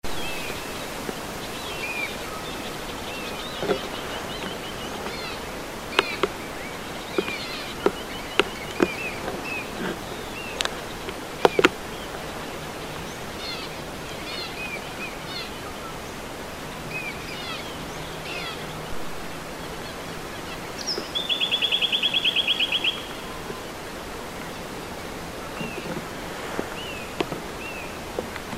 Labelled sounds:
Long-tailed Finch (Poephila acuticauda)
- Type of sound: call
- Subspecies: acuticauda
- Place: Lake Argyle, Shire of Wyndham-East Kimberley, Western Australia, Australia
- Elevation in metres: 130
- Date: 2015-06-24 09:30